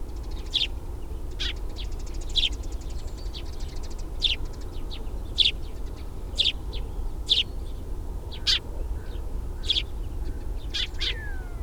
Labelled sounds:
Eurasian Tree Sparrow (Passer montanus)
- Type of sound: call
- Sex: female, male
- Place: Ryedale District (near West Lutton), North Yorkshire, England, United Kingdom
- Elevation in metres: 100
- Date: 2013-12-12 08:04
- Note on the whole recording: Tree sparrow call ... small flock ... not filtered ... parabolic ... lots of background noise